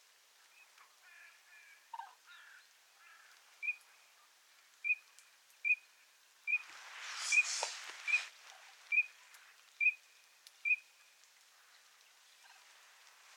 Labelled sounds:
Eurasian Teal (Anas crecca)
- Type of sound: call
- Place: Oasis of Ca 'Mello, Provincia di Rovigo, Veneto, Italy
- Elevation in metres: 0
- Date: 2024-03-02 15:30